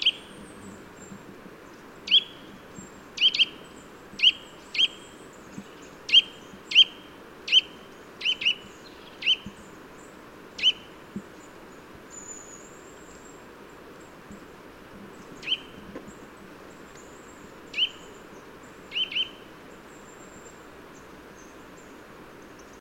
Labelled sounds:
Eurasian Nuthatch (Sitta europaea)
- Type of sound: song